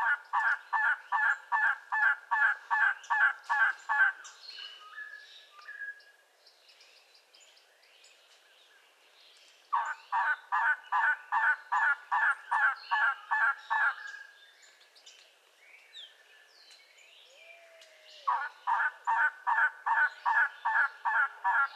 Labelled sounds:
Elegant Trogon (Trogon elegans)
- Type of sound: song